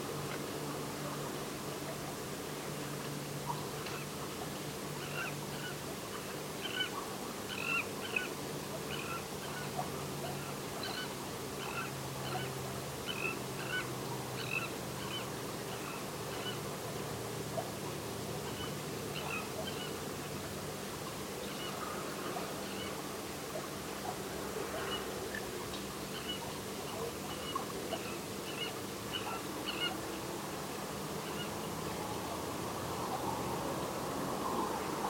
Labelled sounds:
Sandwich Tern (Thalasseus sandvicensis)
- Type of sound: call, flight call, nocturnal flight call
- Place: Great Britain (near Meppershall), Central Bedfordshire, England, United Kingdom
- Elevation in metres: 70
- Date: 2020-06-14 01:08